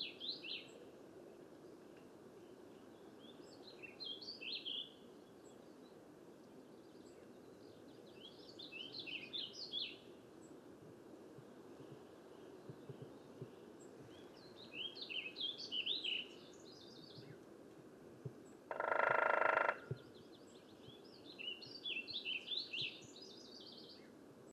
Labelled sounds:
Hairy Woodpecker (Leuconotopicus villosus)
- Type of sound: drumming